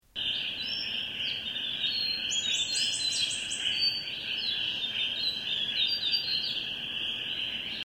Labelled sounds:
White-browed Shortwing (Brachypteryx montana)
- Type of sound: song
- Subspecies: brunneiceps
- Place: Negros; Mt. Canlaon, Philippines
- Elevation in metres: 950
- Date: 2010-05-05
- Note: Previously published on AVoCet as AV10762. Certainty: 100%. ID determined by: not specifically indicated; recordist normally sees birds recorded and indicates if any question. GPS: estimate from Google Earth